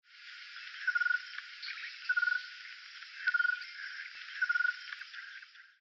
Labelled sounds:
Red-fronted Tinkerbird (Pogoniulus pusillus)
- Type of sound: song
- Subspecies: affinis
- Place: Gwassi Hills (eastern foothills), Nyanza, Kenya
- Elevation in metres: 1300
- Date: 2015-10-26 16:00